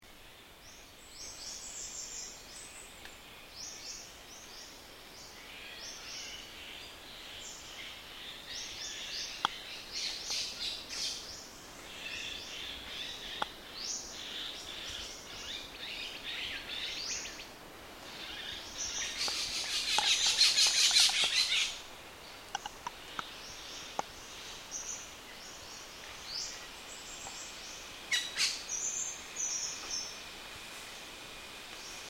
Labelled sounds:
Streak-breasted Bulbul (Hypsipetes siquijorensis)
- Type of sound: call
- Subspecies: siquijorensis
- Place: Siquijor; Bandila, Philippines
- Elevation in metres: 500
- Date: 2010-05-10
- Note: Previously published on AVoCet as AV10797. Certainty: 100%. ID determined by: not specifically indicated; recordist normally sees birds recorded and indicates if any question. GPS: recordist's estimate